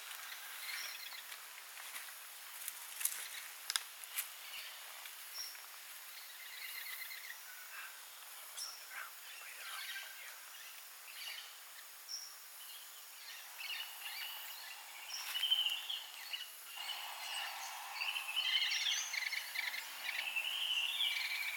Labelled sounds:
Black-ringed White-eye (Zosterops anomalus)
- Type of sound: song